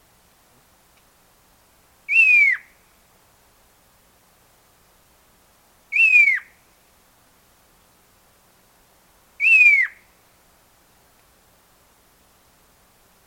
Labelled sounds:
Ocellated Tapaculo (Acropternis orthonyx)